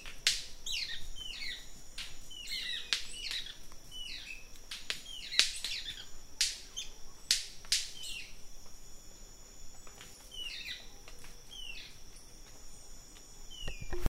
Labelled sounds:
Golden-collared Manakin (Manacus vitellinus)